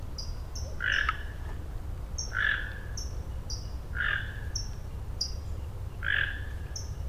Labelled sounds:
Toco Toucan (Ramphastos toco)
- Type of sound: song
- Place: Botucatu, São Paulo, Brazil
- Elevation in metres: 850
- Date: 2018-08-16 10:00